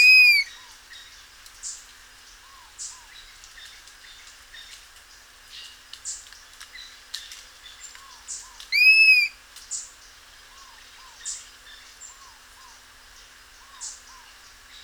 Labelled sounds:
Dusky-capped Flycatcher (Myiarchus tuberculifer)
- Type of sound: call